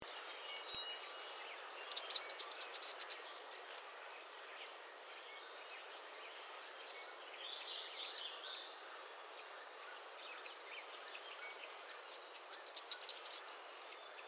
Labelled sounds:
Black-cheeked Warbler (Basileuterus melanogenys)
- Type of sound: song?
- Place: Sendero Los Quetzales, Chiriqui Province, Panama
- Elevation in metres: 2300
- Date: 2009-03-22 09:00